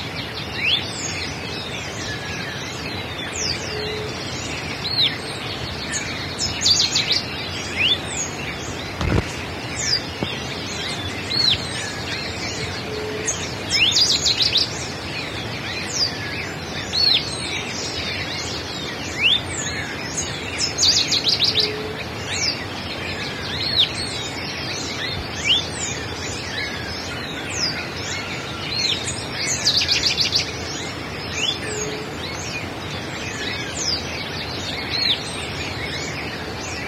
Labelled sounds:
Pale-headed Brushfinch (Atlapetes pallidiceps)
- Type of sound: song